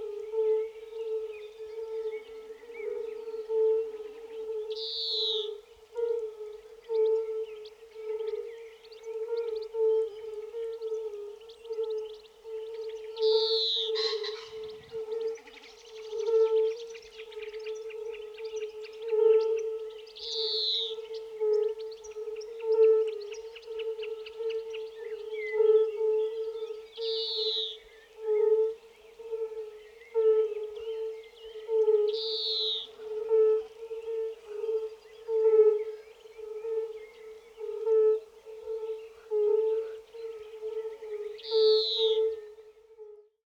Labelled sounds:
European Greenfinch (Chloris chloris)
- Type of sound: song